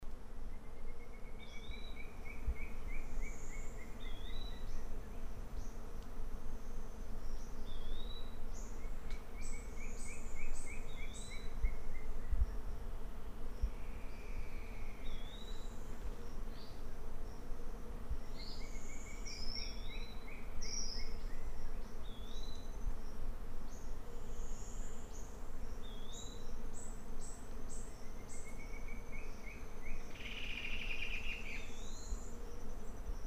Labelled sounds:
Cocoa Woodcreeper (Xiphorhynchus susurrans)
- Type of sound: song
- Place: Finca Ramírez, vereda Ayacucho, San Cayetano, Norte de Santander, Colombia
- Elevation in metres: 550
- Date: 2009-12-20 06:00
- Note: BSA 770